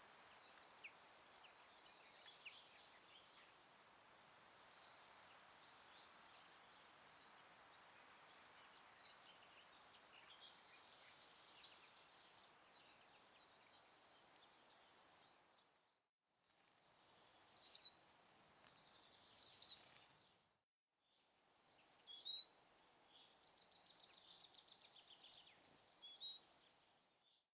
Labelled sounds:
Eurasian Siskin (Spinus spinus)